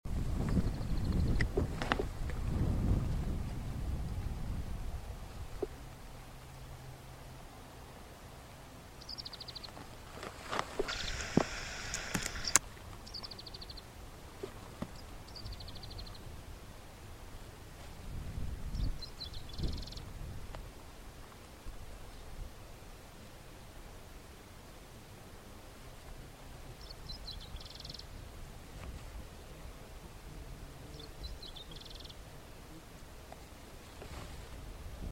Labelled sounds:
Streaked Scrub Warbler (Scotocerca inquieta)
- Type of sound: song
- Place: Wadi near Masafi, Ras al Khaimah, United Arab Emirates
- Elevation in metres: 550
- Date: 2014-01-09 10:30
- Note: Unsure which subspecies is here